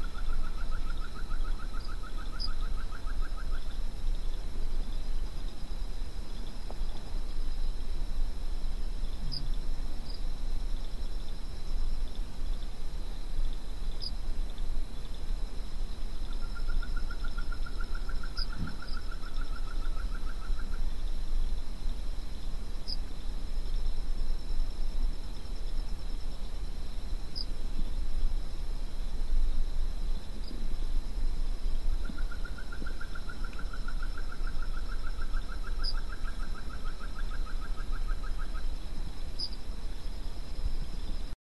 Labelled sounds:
Pacific Pygmy Owl (Glaucidium peruanum)
- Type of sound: song